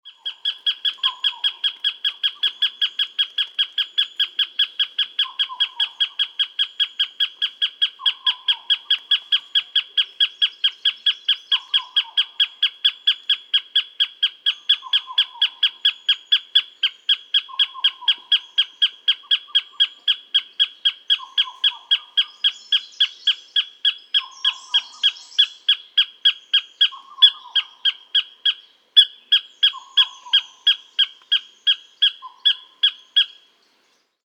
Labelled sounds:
Madagascar Flufftail (Sarothrura insularis)
- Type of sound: song
- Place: Toamasina Province; Andasibe-Mantadia National Park, Mantadia, Madagascar
- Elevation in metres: 950
- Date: 2015-10-26 10:31